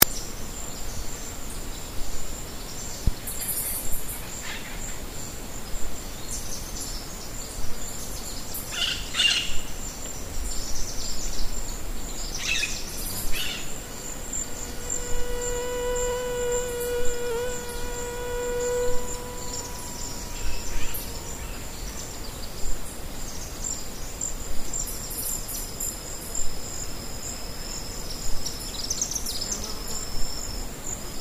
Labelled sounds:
Sick's Swift (Chaetura meridionalis)
- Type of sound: song
- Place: Sendero El Negrito, PN Calilegua, Jujuy, Argentina
- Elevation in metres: 700
- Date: 2013-01-27 12:00